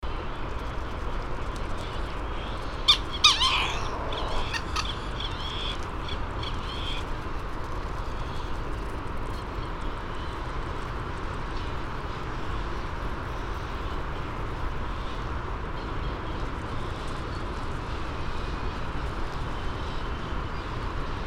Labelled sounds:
Bonin Petrel (Pterodroma hypoleuca)
- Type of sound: call, flight call
- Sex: female, male
- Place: Sand Island Midway Atoll, United States
- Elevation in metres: 10
- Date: 2012-03-18 02:54